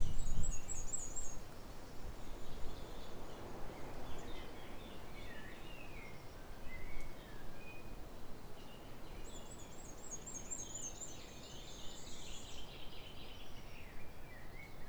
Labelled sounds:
Goldcrest (Regulus regulus)
- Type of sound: song
- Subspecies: sanctaemariae
- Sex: male
- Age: adult
- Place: Barreiro da Faneca, Vila do Porto, Azores, Portugal
- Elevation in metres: 220
- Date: 2023-04-30 13:58